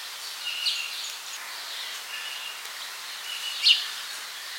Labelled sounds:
Eurasian Golden Oriole (Oriolus oriolus)
- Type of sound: call
- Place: Ribagorza/Ribagorça, Huesca, Aragón, Spain
- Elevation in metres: 750
- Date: 2016-08-20 06:30
- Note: Many disturbing noises, bird away. That's why I made a cut. It can be heard three calls. The real time interval between the call is longer. high pass filter